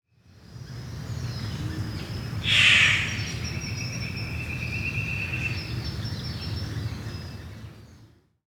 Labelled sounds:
Victoria's Riflebird (Ptiloris victoriae)
- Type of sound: song
- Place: Mona Mona, Mareeba Shire, Queensland, Australia
- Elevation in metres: 460
- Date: 2023-02-10 09:00